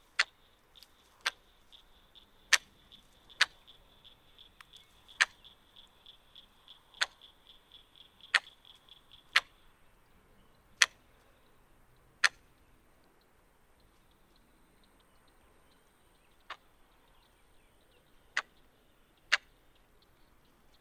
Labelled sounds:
Limpkin (Aramus guarauna)
- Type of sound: call